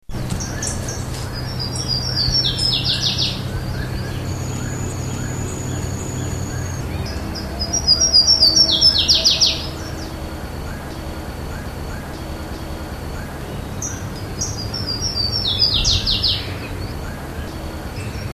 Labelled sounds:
Flavescent Warbler (Myiothlypis flaveola)
- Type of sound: song
- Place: Parque Arthur Thomas, Londrina - PR, Brazil
- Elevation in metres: 600
- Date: 2009-08-14 9:17